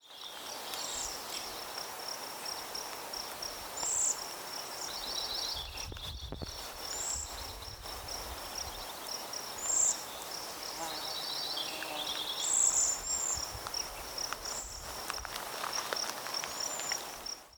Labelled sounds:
Cedar Waxwing (Bombycilla cedrorum)
- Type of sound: song
- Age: adult
- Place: South Mesa Trailhead, Boulder County, Colorado, United States
- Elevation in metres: 1700
- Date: 2018-07-06 10:20
- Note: Natural vocalization from the top of a Cottonwood Tree, at least two birds